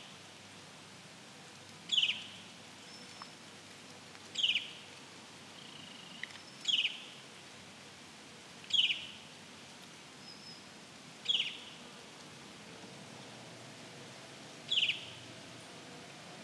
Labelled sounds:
Boat-billed Flycatcher (Megarynchus pitangua)
- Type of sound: call